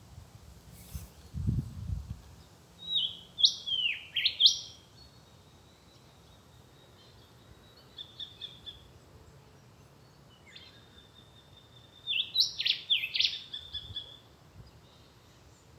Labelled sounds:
Rufous Whistler (Pachycephala rufiventris)
- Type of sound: song
- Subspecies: rufiventris
- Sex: male
- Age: adult
- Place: Aspley, Brisbane City, Queensland, Australia
- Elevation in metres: 30
- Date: 2019-10-16 17:28